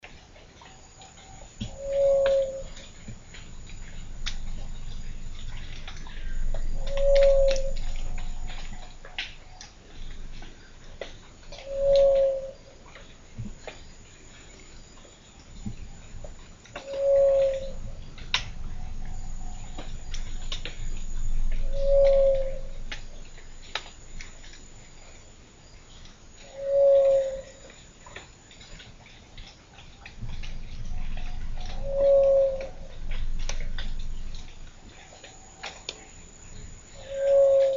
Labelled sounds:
Grey-fronted Dove (Leptotila rufaxilla)
- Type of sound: song
- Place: PN Virua, Roraima, Brazil
- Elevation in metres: 75
- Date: 2006-08-10 07:24